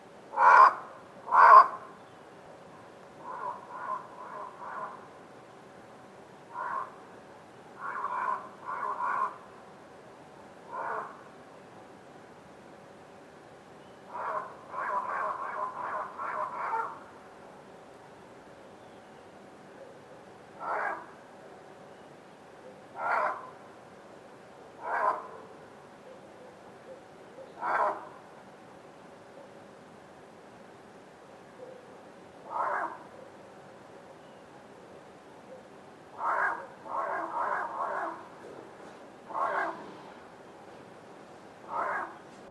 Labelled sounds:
Cape Crow (Corvus capensis)
- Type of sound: call
- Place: Grahamstown, Western District, Eastern Cape, South Africa
- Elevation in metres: 600
- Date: 2018-09-18 05:30
- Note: Birds heard calling in the dawn chorus while it was still dark in early spring